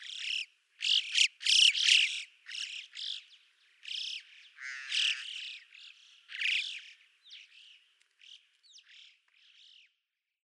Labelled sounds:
Alpine Chough (Pyrrhocorax graculus)
- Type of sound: flight call